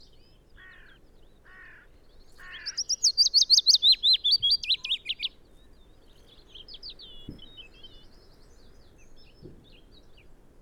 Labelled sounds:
Willow Warbler (Phylloscopus trochilus)
- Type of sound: song
- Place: Ryedale District (near West Lutton), North Yorkshire, England, United Kingdom
- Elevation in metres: 100
- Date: 2015-05-19 06:52